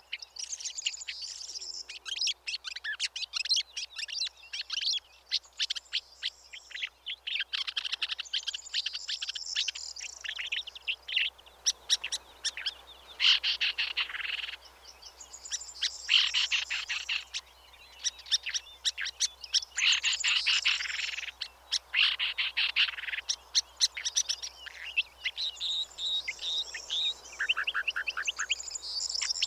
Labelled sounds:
Woodchat Shrike (Lanius senator)
- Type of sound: song